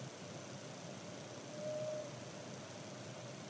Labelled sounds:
Tawny Owl (Strix aluco)
- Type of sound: call, song
- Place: Home, Highland Council, Scotland, United Kingdom
- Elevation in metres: 70
- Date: 2020-05-03 01:00